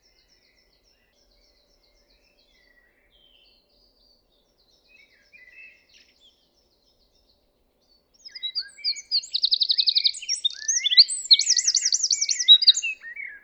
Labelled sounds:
Eurasian Wren (Troglodytes troglodytes)
- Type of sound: song